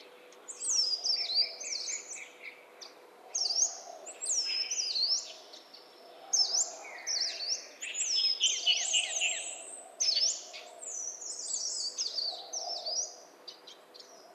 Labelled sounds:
Yellow-browed Warbler (Phylloscopus inornatus)